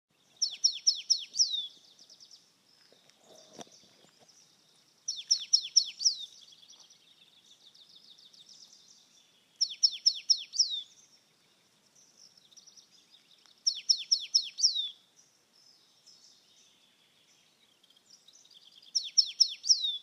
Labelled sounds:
Yellow-eyed Junco (Junco phaeonotus)
- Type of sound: song
- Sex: male
- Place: Rose Canyon Campground, Mount Lemmon, Arizona, United States
- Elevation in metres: 2100
- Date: 2015-06-07 05:30
- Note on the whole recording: This bird was about 15ft up in a ponderosa pine and about 20ft from me. Weather was about 55F and sunny